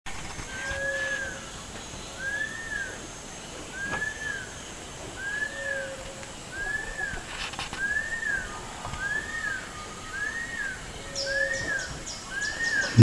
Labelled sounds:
Long-billed Woodcreeper (Nasica longirostris)
- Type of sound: song
- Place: San Jose de Guaviare - Departamento del Guaviare, Colombia
- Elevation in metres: 50
- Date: 2012-06-26 08:31